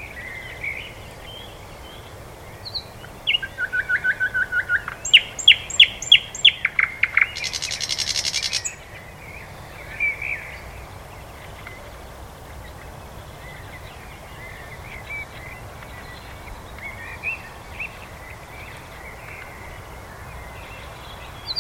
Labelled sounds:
Thrush Nightingale (Luscinia luscinia)
- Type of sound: song